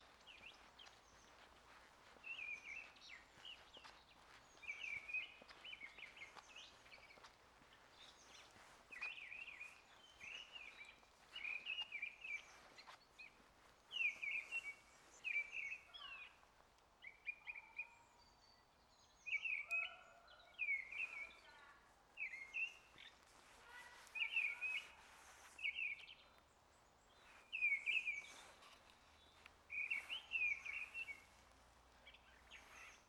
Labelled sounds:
Mistle Thrush (Turdus viscivorus)
- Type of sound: song
- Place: Oaks Park Woods, United Kingdom
- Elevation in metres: 110
- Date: 2021-03-06 13:16
- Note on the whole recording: Singing bird recorded in woodland copse on a cold day in early March, using Tascam DR-05x Recorder